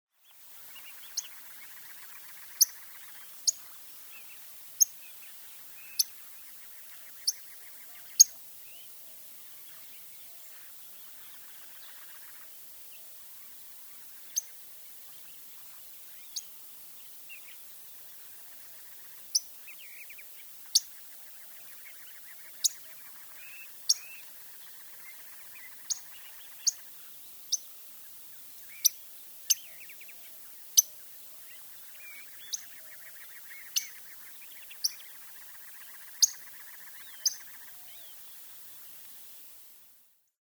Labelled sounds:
Pyrrhuloxia (Cardinalis sinuatus)
- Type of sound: call
- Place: Chino Canyon access, Pima County, Arizona, United States
- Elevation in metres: 1100
- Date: 2022-02-09 08:38